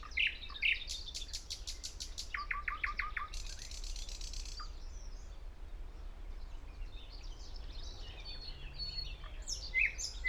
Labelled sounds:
Thrush Nightingale (Luscinia luscinia)
- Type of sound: song